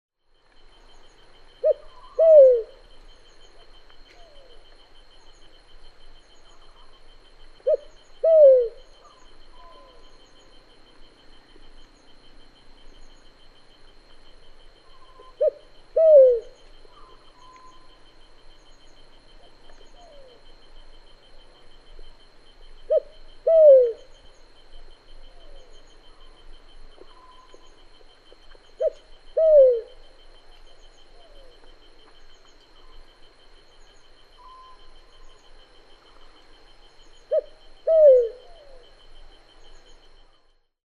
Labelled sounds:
Northern White-faced Owl (Ptilopsis leucotis)